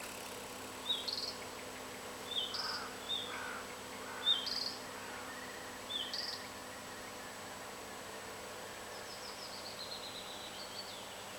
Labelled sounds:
Blyth's Reed Warbler (Acrocephalus dumetorum)
- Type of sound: song
- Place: Södergård, Brunflo, Jämtlands län, Sweden
- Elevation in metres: 360
- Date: 2018-05-31 05:30
- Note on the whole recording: Habitat: Lilac hedge by a house, surrounded by farmland and shrubs. Bird seen just shortly when it disappeared into the shrubs and became silent. Low intense singing before that (in the end of the nights song period?). Some mimicry singing heard before the recording. I´m quite sure this is a Blyth's Reed Warbler, but would appreciate if somebody could confirm or come up with a better suggestion